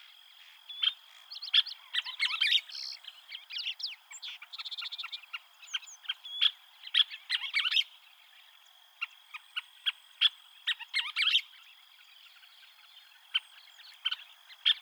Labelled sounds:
Scissor-tailed Flycatcher (Tyrannus forficatus)
- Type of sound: dawn song